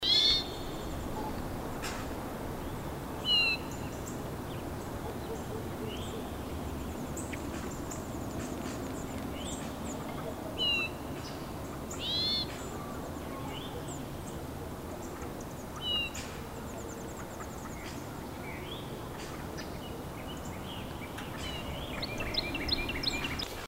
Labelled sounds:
Hermit Thrush (Catharus guttatus)
- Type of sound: call
- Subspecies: faxoni
- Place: Seven Islands Wildlife Refuge, Knoxville, Tennessee, United States
- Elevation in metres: 200
- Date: 2011-10-26